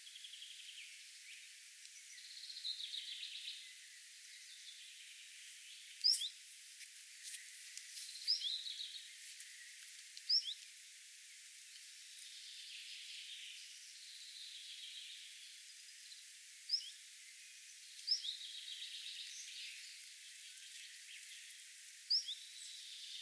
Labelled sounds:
Common Chiffchaff (Phylloscopus collybita)
- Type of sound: call